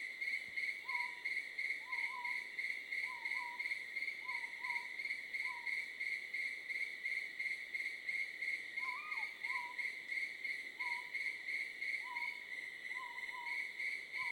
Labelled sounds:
Sao Tome Scops Owl (Otus hartlaubi)